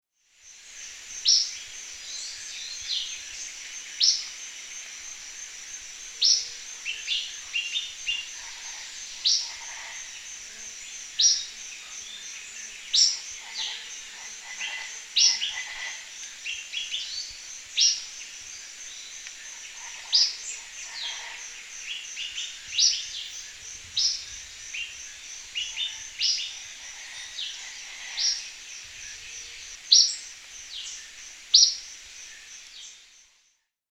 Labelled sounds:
Acadian Flycatcher (Empidonax virescens)
- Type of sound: call
- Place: RNA El Paujil, Santander, Colombia
- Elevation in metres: 310
- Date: 2011-02-03 07:15